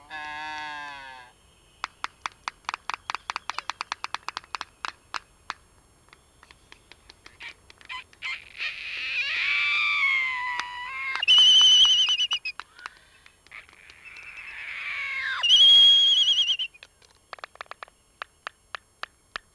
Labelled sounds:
Laysan Albatross (Phoebastria immutabilis)
- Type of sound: call